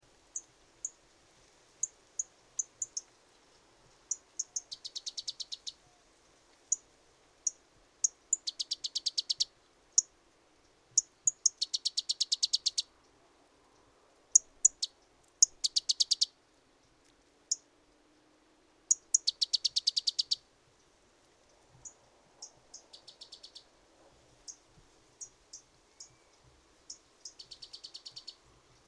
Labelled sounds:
Rufous-capped Warbler (Basileuterus rufifrons)
- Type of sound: call, song
- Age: adult
- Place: Xuchapa, Izúcar de Matamoros, Puebla, Mexico
- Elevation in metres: 1400
- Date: 2021-12-14 09:00